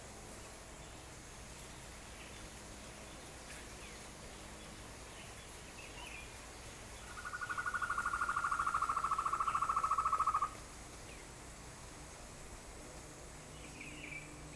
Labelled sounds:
Masked Antpitta (Hylopezus auricularis)
- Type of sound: song